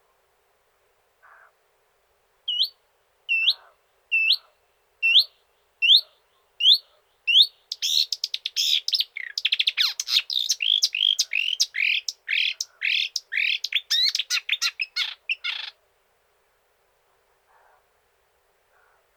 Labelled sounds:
Marsh Warbler (Acrocephalus palustris)
- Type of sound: song